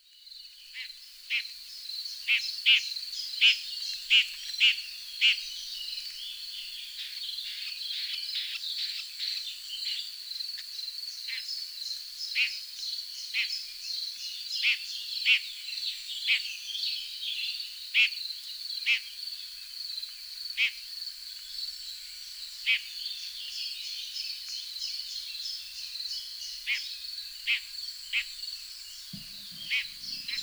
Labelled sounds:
Red-backed Shrike (Lanius collurio)
- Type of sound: call
- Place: Galez, Hautes-Pyrénées, Occitanie, France
- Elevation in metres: 460
- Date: 2020-05-10 07:09
- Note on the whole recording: Recorded with Tascam DR05 and Wildtronics parabole. Becareful : at 42" it's not Coturnix coturnix but an imitation by Turdus philomelos